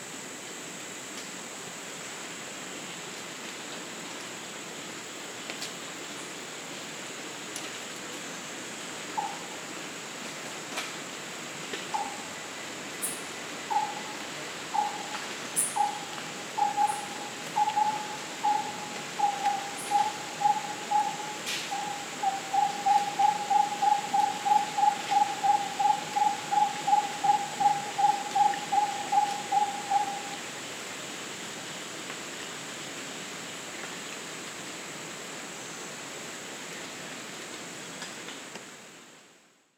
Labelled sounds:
Red-throated Barbet (Psilopogon mystacophanos)
- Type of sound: call